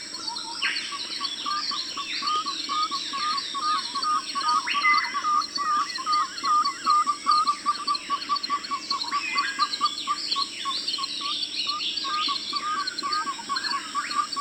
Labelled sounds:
Pale-vented Bush-hen (Amaurornis moluccana)
- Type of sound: call